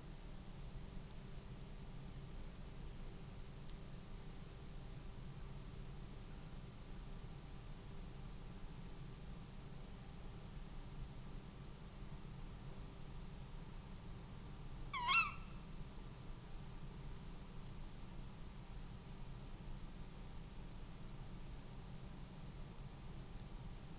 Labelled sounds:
Tawny Owl (Strix aluco)